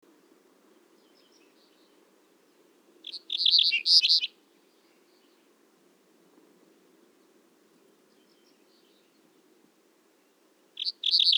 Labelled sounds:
Cinereous Bunting (Emberiza cineracea)
- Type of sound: song
- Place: Yeşilce, Şehitkamil, Gaziantep, Turkey
- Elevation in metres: 1100
- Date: 2000-05-06 10:30